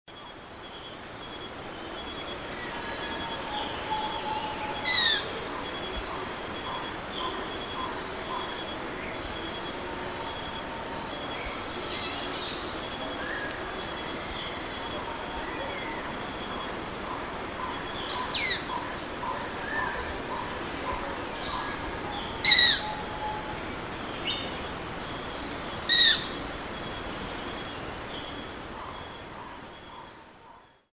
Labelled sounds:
Ruddy Woodcreeper (Dendrocincla homochroa)
- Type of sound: call
- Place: El Imposible National Park, western El Salvador, El Salvador
- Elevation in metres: 700
- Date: 2007-07-25 10:00